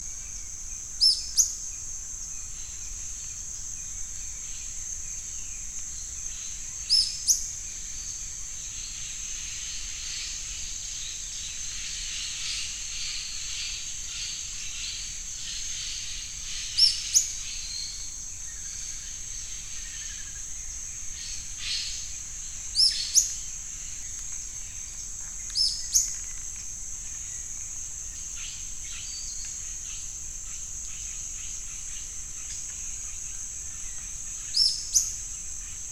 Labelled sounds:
Ruddy-tailed Flycatcher (Terenotriccus erythrurus)
- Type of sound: song
- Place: Carajás, Salobo area, Pará, Brazil
- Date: 2005-01-12 15:00
- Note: ID certainty 90%. (Archiv. tape 353 side A track 2 seq. A)